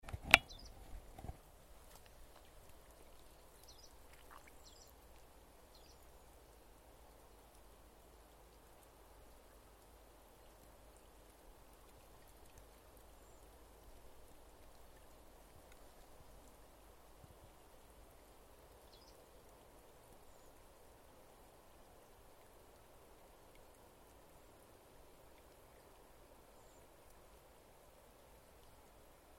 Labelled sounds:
Hume's Leaf Warbler (Phylloscopus humei)
- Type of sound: call
- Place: Brandholmens reningsverk, Nyköping, Sweden
- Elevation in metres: 0
- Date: 2020-12-30 11:30